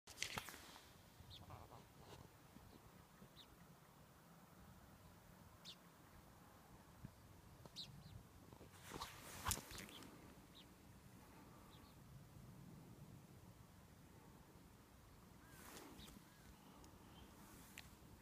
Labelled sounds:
Richard's Pipit (Anthus richardi)
- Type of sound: flight call
- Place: Ejstrup Strand, Brovst, Jammerbugt Municipality, North Denmark Region, Denmark
- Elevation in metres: 5
- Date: 2014-10-17 10:00